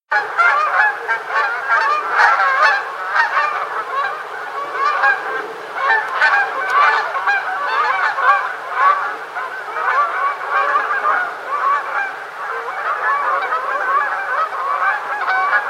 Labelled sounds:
Canada Goose (Branta canadensis)
- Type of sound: call
- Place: San Juan River, Cottonwood Day-Use Area, Navajo Lake State Park, San Juan County, New Mexico, United States
- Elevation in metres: 1800
- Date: 2015-11-15 17:30
- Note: Flock calling while flying over at dusk. Amplification, low and high pass filters used in Audacity